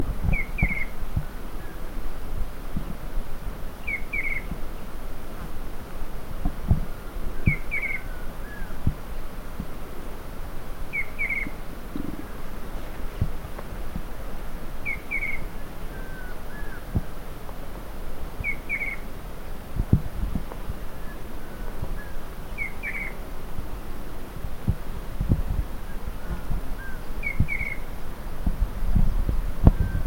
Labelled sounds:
Equatorial Antpitta (Grallaria saturata)
- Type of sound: song
- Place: Zuro Loma, Nono, Quito, Pichincha, Ecuador
- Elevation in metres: 3100
- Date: 2023-10-25 09:48
- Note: Distant bird heard singing near feeders of Zuro Loma, with Chestnut-crowned Antpitta